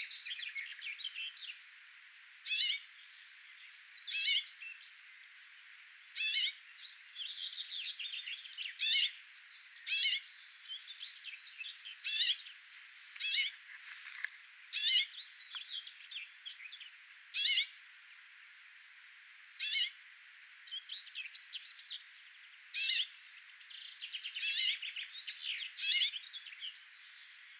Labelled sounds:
Common Rosefinch (Carpodacus erythrinus)
- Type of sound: call